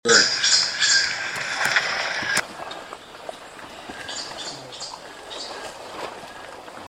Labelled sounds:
Bernier's Vanga (Oriolia bernieri)
- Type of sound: call
- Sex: female
- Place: Chez Aroll, Masoala NP, Madagascar
- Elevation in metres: 200
- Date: 2013-11-10 10:30